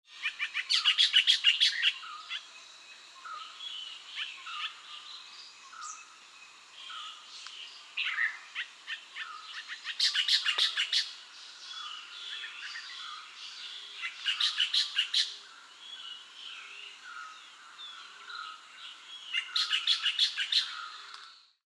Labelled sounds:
Square-tailed Bulbul (Hypsipetes ganeesa)
- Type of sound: call
- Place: Kitulgala tea plantations, Sri Lanka
- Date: 2016-03-20 15:00